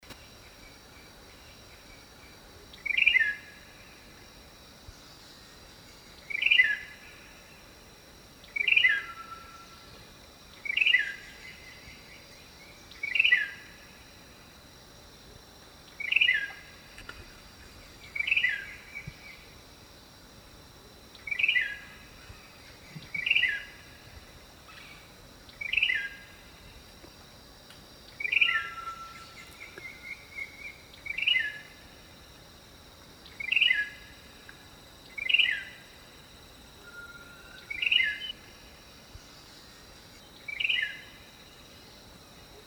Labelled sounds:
White-bellied Wren (Uropsila leucogastra)
- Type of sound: song
- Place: Tres Garantías, Othón P. Blanco, Quintana Roo, Mexico
- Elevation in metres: 150
- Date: 2018-05-10 09:00